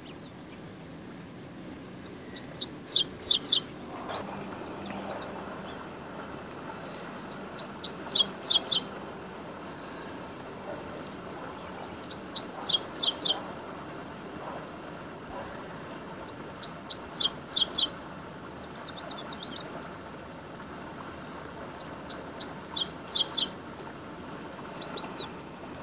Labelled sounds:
Dickcissel (Spiza americana)
- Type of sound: song